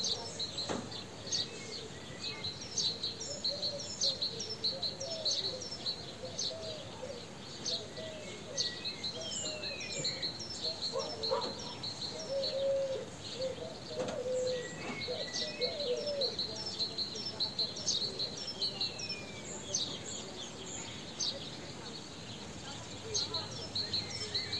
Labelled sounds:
Great Tit (Parus major)